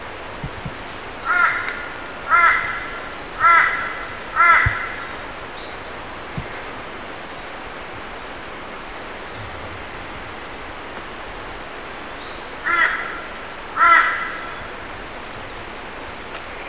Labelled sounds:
Torresian Crow (Corvus orru)
- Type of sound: call
- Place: Mapleton Falls NP, Mapleton, Queensland, Australia
- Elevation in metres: 400
- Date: 2015-07-12 13:32